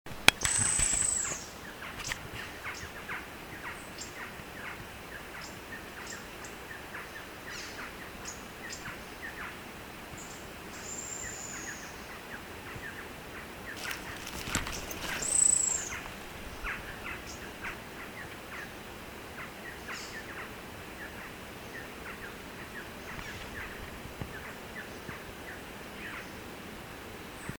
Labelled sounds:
Foothill Stipplethroat (Epinecrophylla spodionota)
- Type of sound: song
- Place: San Luis de Gaceno_Cuchilla de San Agustin, Colombia
- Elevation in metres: 1200